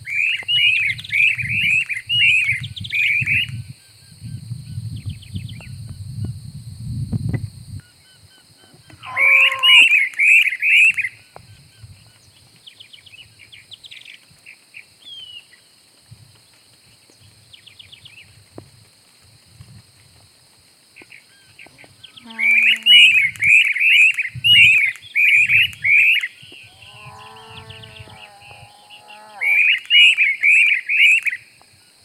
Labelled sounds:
Streamer-tailed Tyrant (Gubernetes yetapa)
- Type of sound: song